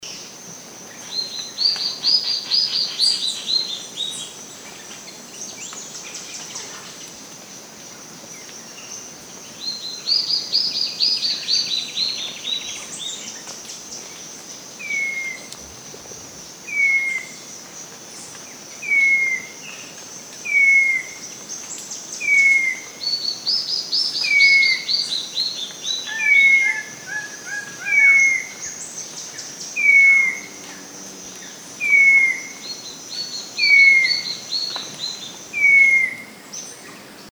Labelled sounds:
Spot-backed Antbird (Hylophylax naevius)
- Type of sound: song
- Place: Rio Caura south of Maripa, Bolivar, Venezuela
- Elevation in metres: 40
- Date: 2007-01-06 10:30
- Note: ID thanks to Andrew Spencer in the forum